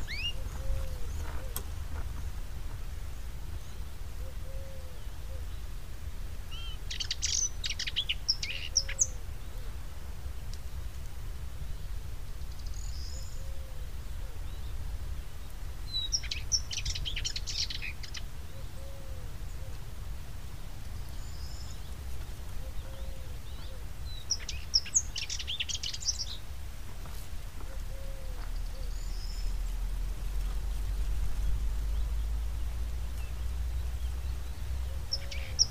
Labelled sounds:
Eastern Subalpine Warbler (Curruca cantillans)
- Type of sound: song